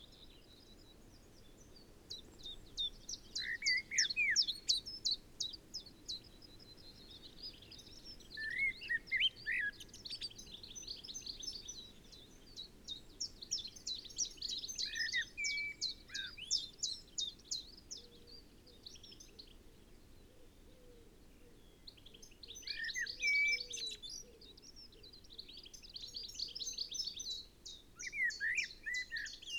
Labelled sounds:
Common Blackbird (Turdus merula)
- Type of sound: song
- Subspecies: merula
- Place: Ryedale District (near West Lutton), North Yorkshire, England, United Kingdom
- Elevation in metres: 100
- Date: 2021-07-10 07:29